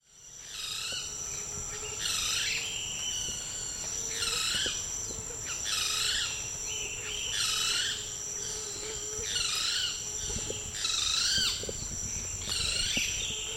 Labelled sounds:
Boat-billed Flycatcher (Megarynchus pitangua)
- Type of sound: call
- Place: La Selva biological station, Heredia, Costa Rica
- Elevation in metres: 40
- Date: 2015-07-13 08:00
- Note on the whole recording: At least two calling in secondary forest on edge of La Selva